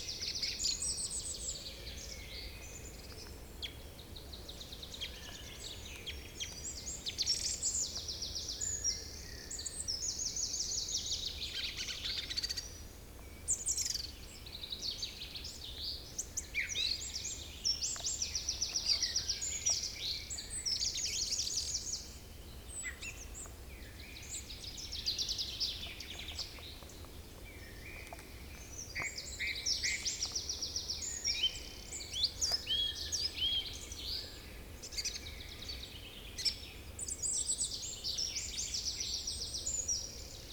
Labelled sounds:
Song Thrush (Turdus philomelos)
- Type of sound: song